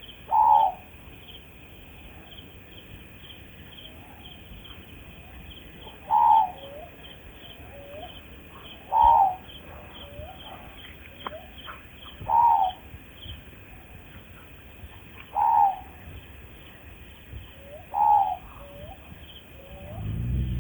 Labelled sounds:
Andaman Hawk-Owl (Ninox affinis)
- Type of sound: call